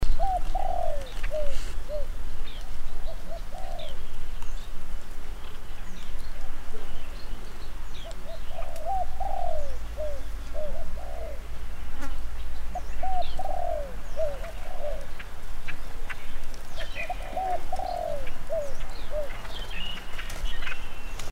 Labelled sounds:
Spotted Dove (Spilopelia chinensis)
- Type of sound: song
- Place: Pun-Pun Organic Farm, Amphoe Mae Taeng, Chang Wat Chiang Mai, Thailand
- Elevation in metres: 380
- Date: 2016-01-19 13:22
- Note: Bird singing from orchard, ~25-30m from me. Signal amplified several dB for clarity